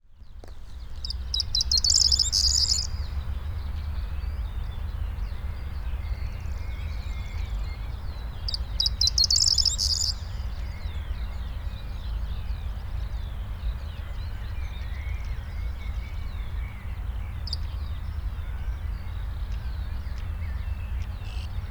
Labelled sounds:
Corn Bunting (Emberiza calandra)
- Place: Sadowa, Leszno, wielkopolskie, Poland
- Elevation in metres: 110
- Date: 2022-04-21 6:45
- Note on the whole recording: Bird singing on the top of a shrub. The shrub grows near an old railway and is surrounded by trees and houses. No edits. Zoom F3 + Rode NTG5